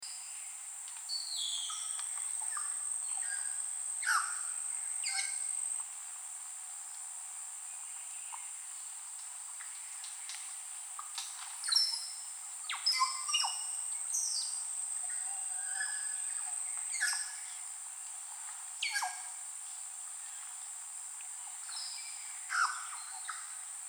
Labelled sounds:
Band-tailed Oropendola (Cacicus latirostris)
- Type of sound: song
- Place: Parque estadual Chandless, State of Acre, Brazil
- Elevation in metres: 180
- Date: 2019-05-07 10:00